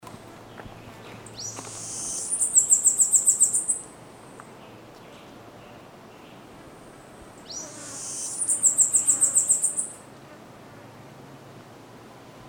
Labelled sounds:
Bananaquit (Coereba flaveola)
- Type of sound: song
- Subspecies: portoricensis
- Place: Cambelache Forest, Puerto Rico
- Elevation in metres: 25
- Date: 2009-03-29 10:50
- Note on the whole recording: Natural song from bird sitting on dead branches under canopy of semi-humid forest